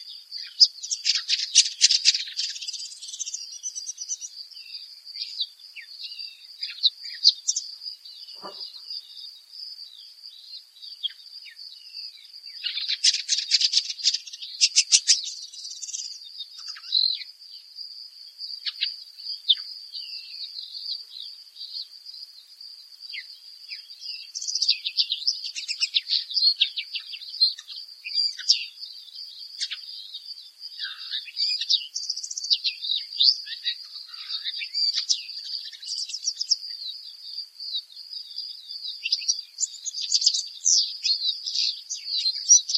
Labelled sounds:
Red-backed Shrike (Lanius collurio)
- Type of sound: song